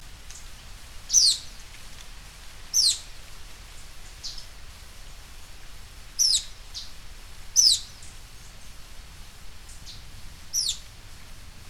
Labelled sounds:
Grey-bellied Spinetail (Synallaxis cinerascens)
- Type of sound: call
- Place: Algulhas Negras road, Rio de Janeiro, Brazil
- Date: 2004-07-31 08:30
- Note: ID certainty 100%. (Archiv. tape 328 side B track 23 seq. A)